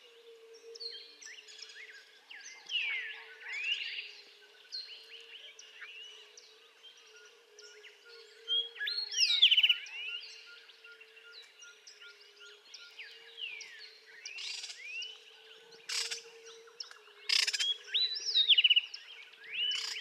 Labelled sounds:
Streak-backed Oriole (Icterus pustulatus)
- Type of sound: call, song
- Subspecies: microstictus
- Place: Panuco Road, Sinaloa, Mexico
- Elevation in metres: 600
- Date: 2019-04-22 07:15
- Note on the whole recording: interval shortened at 0:05 by 1:40; a day song at the first (I think not a fragment), then another one, and then from potentially another bird, which was a young male or a female, rattle with an increasing number of high notes; high notes and rattles in a dawn song-like pattern for quite a while (somewhat like Bullock's at times)